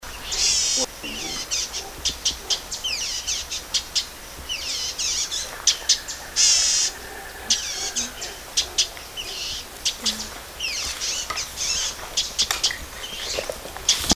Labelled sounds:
White-lored Gnatcatcher (Polioptila albiloris)
- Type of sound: call
- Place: La Ensenada, Costa Rica
- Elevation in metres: 10
- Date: 2014-01-17 08:30